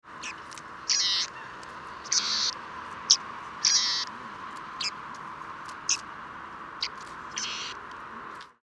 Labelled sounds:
Bearded Reedling (Panurus biarmicus)
- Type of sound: song
- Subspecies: biarmicus
- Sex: male
- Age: adult
- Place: Warsaw, Poland
- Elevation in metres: 100
- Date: 2020-01-18 13:00
- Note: one verse of real song of lonely male road/city noise in the background - little filtered only by high pass filter to separate city noise